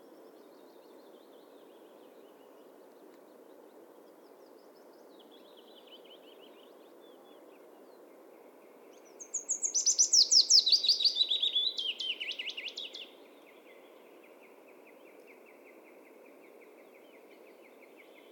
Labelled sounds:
Willow Warbler (Phylloscopus trochilus)
- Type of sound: song